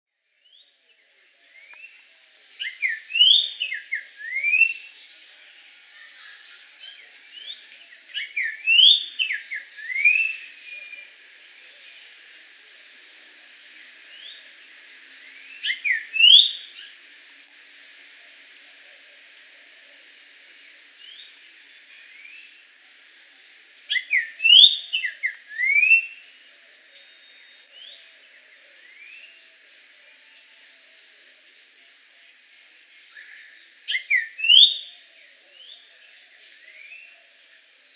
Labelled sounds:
Cinnamon-bellied Saltator (Saltator grandis)
- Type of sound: song
- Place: Mejicanos, San Salvador, San Salvador, El Salvador
- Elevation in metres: 750
- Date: 2013-03-31